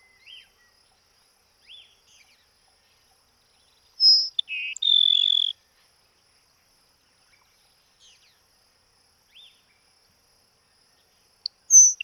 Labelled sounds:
Grassland Sparrow (Ammodramus humeralis)
- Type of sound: song